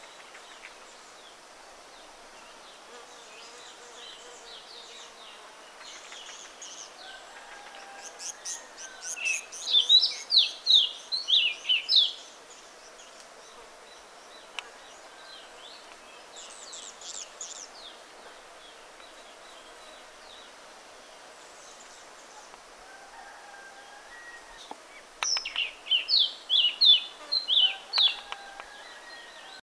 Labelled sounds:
Yellow-throated White-eye (Zosterops metcalfii)
- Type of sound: song